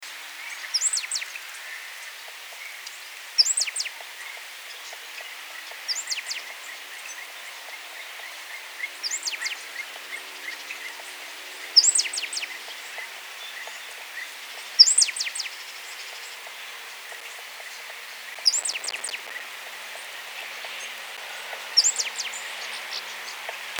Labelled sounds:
Black-chested Sparrow (Peucaea humeralis)
- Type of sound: song
- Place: Microondas La Cumbre, Colima, Mexico
- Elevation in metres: 450
- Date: 2015-04-04 17:29